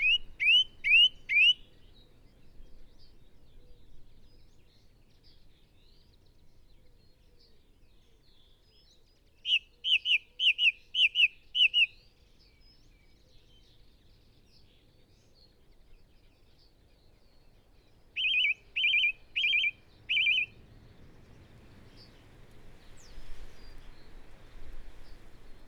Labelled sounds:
Song Thrush (Turdus philomelos)
- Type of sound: song